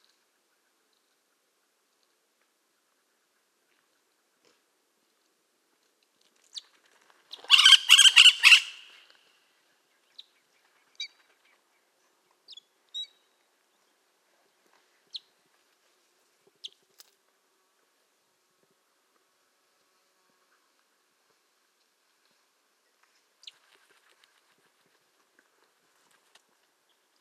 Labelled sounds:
Northern Flicker (Colaptes auratus)
- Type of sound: alarm call
- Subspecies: collaris
- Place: Mesa El Campanero, Yécora, Sonora, Mexico
- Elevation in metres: 2100
- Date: 2021-08-16 06:08
- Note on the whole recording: widely spaced (start, 1:40, soft at 2:44, 2:51, 3:00, 3:15) calls of alarm by a Northern Flicker as it was periodically chased by a Sharp-shinned Hawk, which was in turn being harassed by a half dozen Steller's Jays, all taking place 10-20 m up in conifers in forest; interval shortened at 2:51